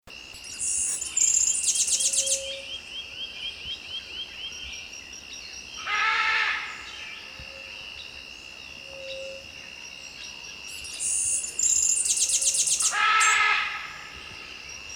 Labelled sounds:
Slate-colored Seedeater (Sporophila schistacea)
- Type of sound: song
- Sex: male
- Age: adult
- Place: Marabá, Pará, Brazil
- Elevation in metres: 170
- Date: 2020-10-18 07:00